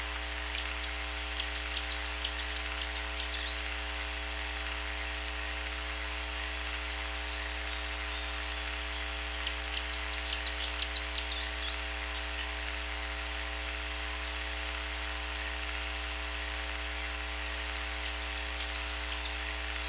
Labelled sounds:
Streak-capped Antwren (Terenura maculata)
- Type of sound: song